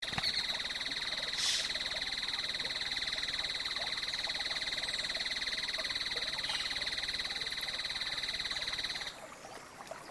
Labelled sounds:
Trilling Tapaculo (Scytalopus parvirostris)
- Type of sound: song
- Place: KM44, above Pillahuata, upper Pilcopata Road, dpto. Cusco, Peru
- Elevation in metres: 2750
- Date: 2011-08-13 6:13
- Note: Natural vocalisation. Distance to mic. 3m. Beginning of song missed, poor water noise. Different individual to call rec